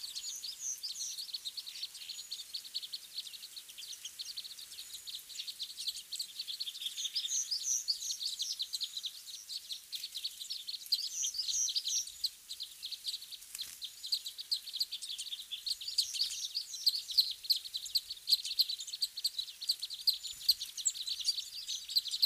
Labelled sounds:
Red Crossbill (Loxia curvirostra)